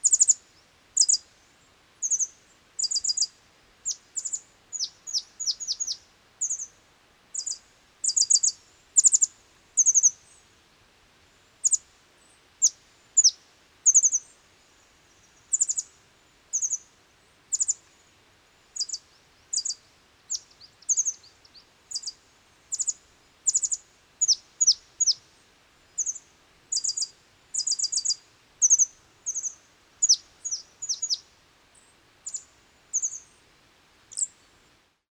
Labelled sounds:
Lemon-rumped Warbler (Phylloscopus chloronotus)